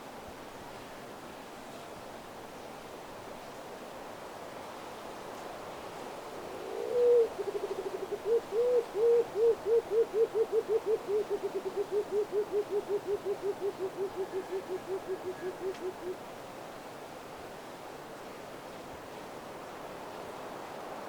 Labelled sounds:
Rapa Fruit Dove (Ptilinopus huttoni)
- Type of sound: song